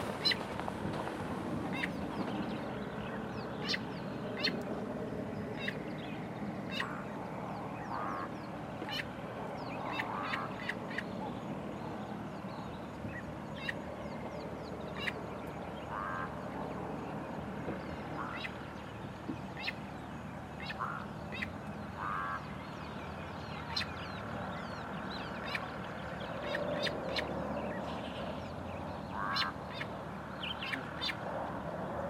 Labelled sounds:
Grey-backed Camaroptera (Camaroptera brevicaudata)
- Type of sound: call
- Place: Tutume, Central District, Botswana
- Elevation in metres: 950
- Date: 2016-12-10 07:00
- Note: Bird heard calling from low shrubs in woodlands